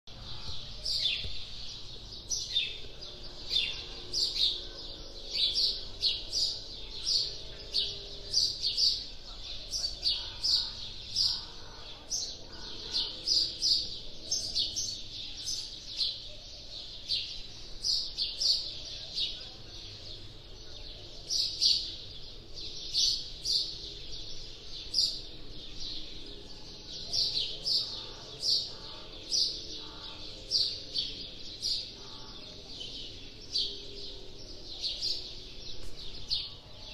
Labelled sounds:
House Sparrow (Passer domesticus)
- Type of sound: song
- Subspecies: niloticus
- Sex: male
- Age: adult
- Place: Al Bairat (near Madinat Habu), Luxor, Luxor Governorate, Egypt
- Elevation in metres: 80
- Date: 2020-02-09 07:22